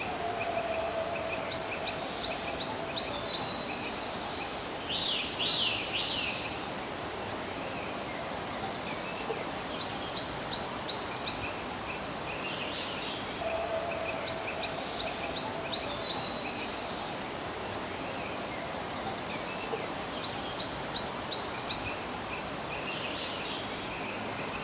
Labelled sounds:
Coal Tit (Periparus ater)
- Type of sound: song
- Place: Pedras Salgadas, Vila Pouca de Aguiar, Vila Real, Portugal
- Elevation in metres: 650
- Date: 2016-04-24 16:00